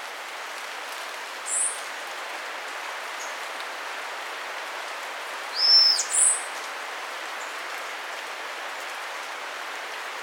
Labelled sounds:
Yellow-whiskered Bush Tanager (Chlorospingus parvirostris)
- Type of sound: call